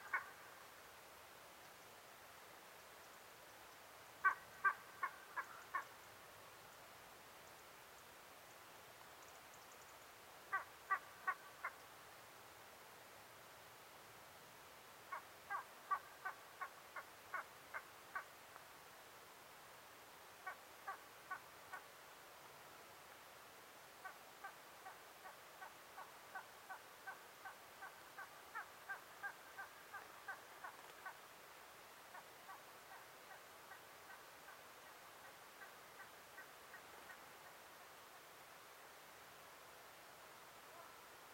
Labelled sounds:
Spanish Imperial Eagle (Aquila adalberti)